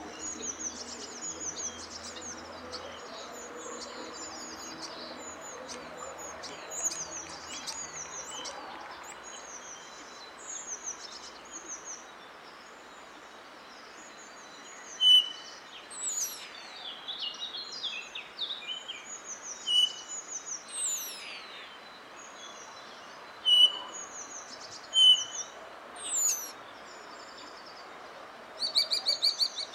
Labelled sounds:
Common Starling (Sturnus vulgaris)